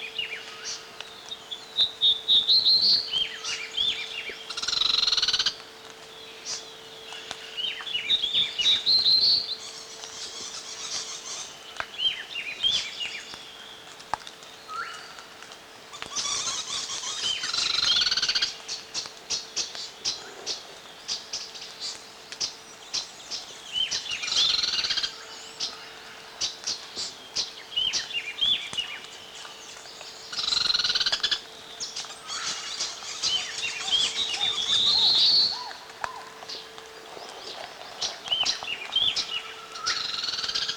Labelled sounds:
Grey-and-gold Warbler (Myiothlypis fraseri)
- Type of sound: song